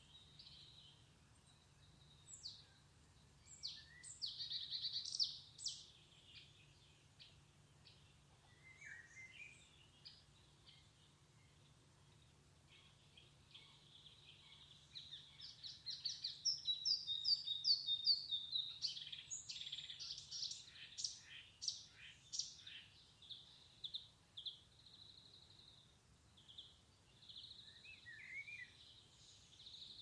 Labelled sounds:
Marsh Warbler (Acrocephalus palustris)
- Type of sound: song